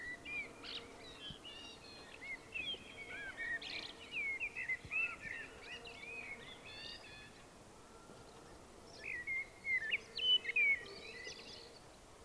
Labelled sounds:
Common Blackbird (Turdus merula)
- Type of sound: song
- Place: Ribera d'Ebre (near Riba-roja d'Ebre), Tarragona, Catalonia, Spain
- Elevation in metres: 110
- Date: 2023-05-06 10:00